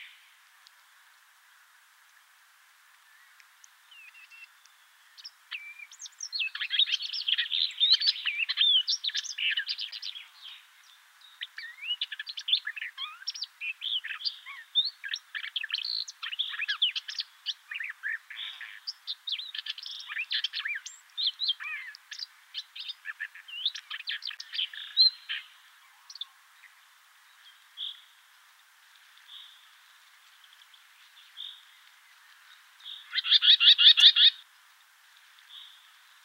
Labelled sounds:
Common Whitethroat (Curruca communis)